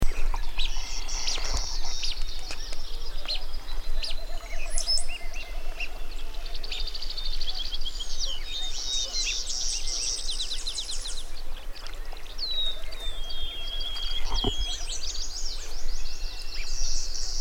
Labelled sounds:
Blåvingeand (Anas discors)
- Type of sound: call
- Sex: male
- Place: 3 km south of Fishing Lake, SK, Canada
- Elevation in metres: 3
- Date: 2013-05-18 08:05